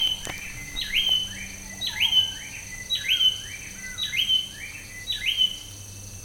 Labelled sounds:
Stripe-breasted Wren (Cantorchilus thoracicus)
- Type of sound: song
- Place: La Selva Biological Station, Costa Rica
- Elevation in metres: 50
- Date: 2018-03-12 10:30